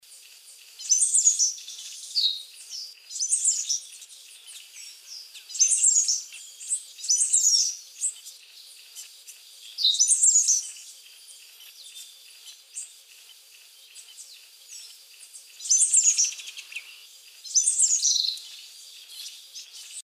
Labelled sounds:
Dull-colored Grassquit (Asemospiza obscura)
- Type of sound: song
- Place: Mindo, Pichincha, Ecuador
- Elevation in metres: 1200
- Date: 2013-12-05 07:39
- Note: Habitat: houses, fields and gardens